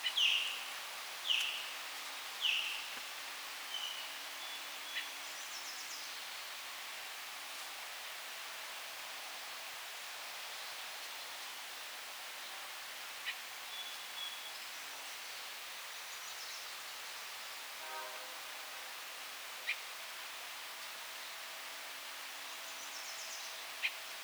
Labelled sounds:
Western Osprey (Pandion haliaetus)
- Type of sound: call
- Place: Kelley Point Park, North Portland, Multnomah County, Oregon, United States
- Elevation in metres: 10
- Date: 2021-05-08 13:24